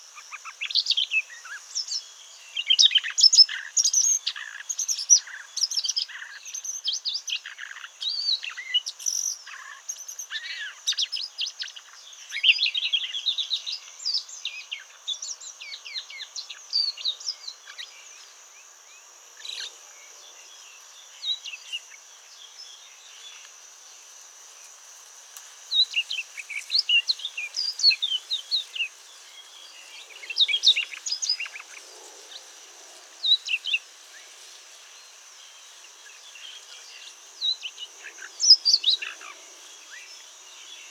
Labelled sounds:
Siberian Rubythroat (Calliope calliope)
- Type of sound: subsong
- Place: Mai Po Nature Reserve, New Territories, Hong Kong, China
- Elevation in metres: 0
- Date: 2020-01-23 07:30
- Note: Reed marsh. Normalised, 24dB HP filt 1kHz